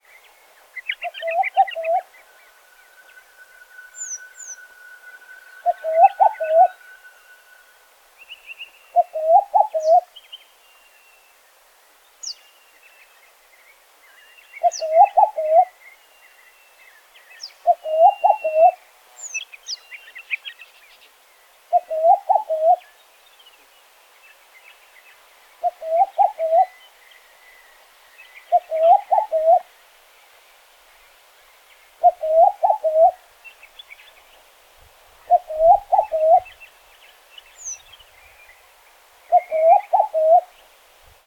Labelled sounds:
Bar-shouldered Dove (Geopelia humeralis)
- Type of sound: call, song
- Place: Euabalong, Cobar Shire Council, New South Wales, Australia
- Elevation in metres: 180
- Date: 2016-09-07 14:00